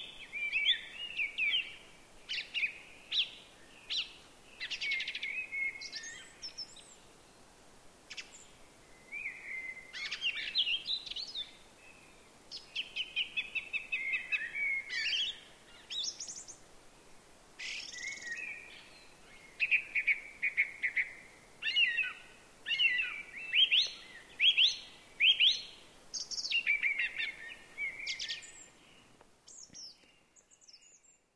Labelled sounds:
Song Thrush (Turdus philomelos)
- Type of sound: song